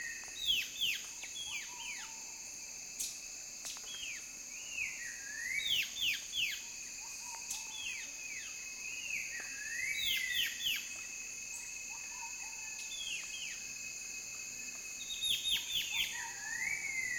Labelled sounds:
Spot-winged Antbird (Myrmelastes leucostigma)
- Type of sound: call, song
- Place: Saul, St Laurent Du Maroni, French Guiana
- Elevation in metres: 210
- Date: 2012-09-14 08:51